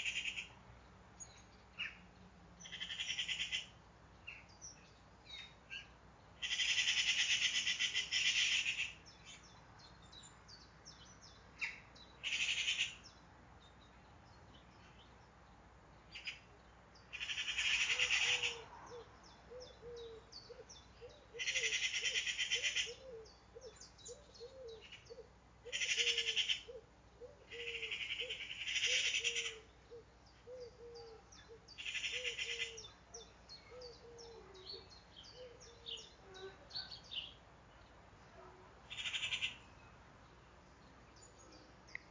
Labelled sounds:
Eurasian Magpie (Pica pica)
- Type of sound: call